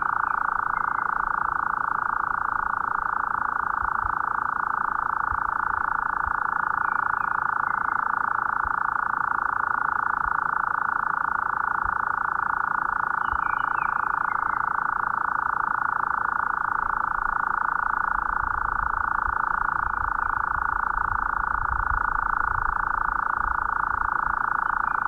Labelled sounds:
Rufous-cheeked Nightjar (Caprimulgus rufigena)
- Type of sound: song